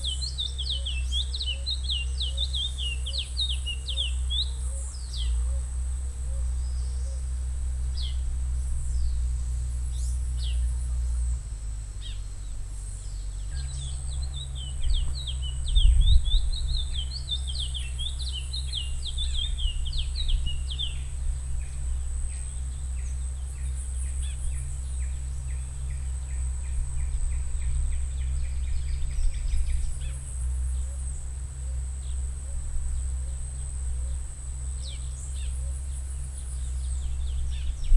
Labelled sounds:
Thick-billed Seed Finch (Sporophila funerea)
- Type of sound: song